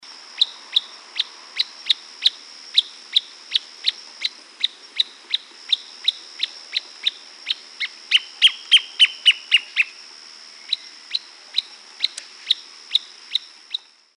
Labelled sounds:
Greater Thornbird (Phacellodomus ruber)
- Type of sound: call, song
- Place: Chapada dos Veadeiros National Park, Brazil
- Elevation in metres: 1360
- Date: 1999-07-16 16:55
- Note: Grassland with gallery forest and scattered mauritia palms. After playback